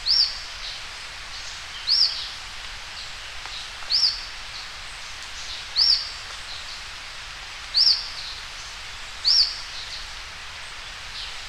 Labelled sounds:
Rough-legged Tyrannulet (Phyllomyias burmeisteri)